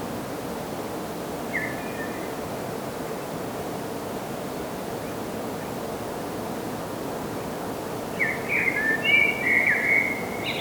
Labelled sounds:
Common Blackbird (Turdus merula)